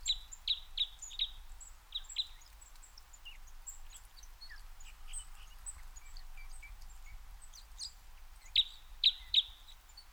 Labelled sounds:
Red Crossbill (Loxia curvirostra)